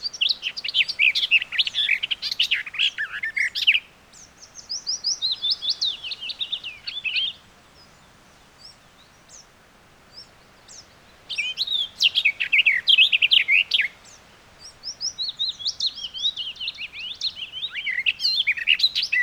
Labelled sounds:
Garden Warbler (Sylvia borin)